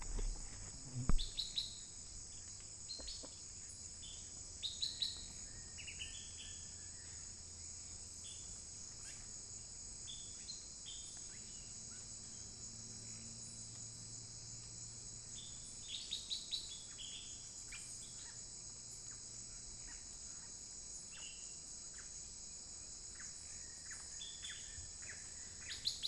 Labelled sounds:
Chestnut-rumped Woodcreeper (Xiphorhynchus pardalotus)
- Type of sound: song
- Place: Presidente Figueredo, Brazil
- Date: 2009-04-09
- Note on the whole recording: track T1977